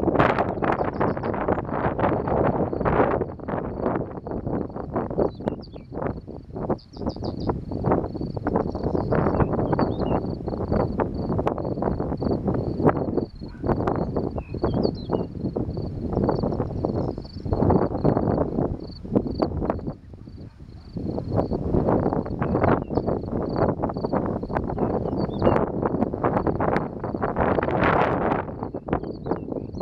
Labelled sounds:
Whinchat (Saxicola rubetra)
- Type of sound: song